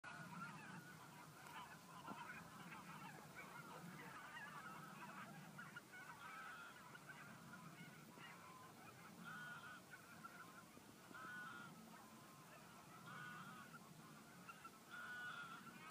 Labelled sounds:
Greater White-fronted Goose (Anser albifrons)
- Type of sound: call
- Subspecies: albifrons
- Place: Fiscaglia, Provincia di Ferrara, Emilia-Romagna, Italy
- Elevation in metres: 0
- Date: 2017-01-04 15:30